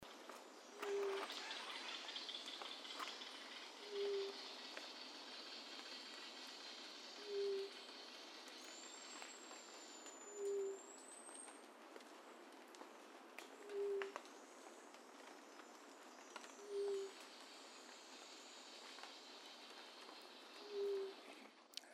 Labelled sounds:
Lined Quail-Dove (Zentrygon linearis)
- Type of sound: song
- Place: Paso de Choroní, Aragua, Venezuela
- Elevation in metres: 1500
- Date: 2008-02-01 08:05